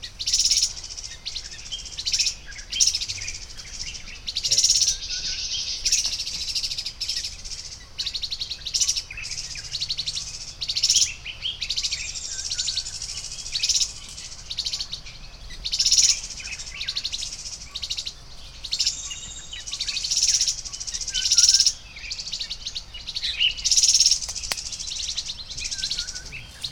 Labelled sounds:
Huet's Fulvetta (Alcippe hueti)
- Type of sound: call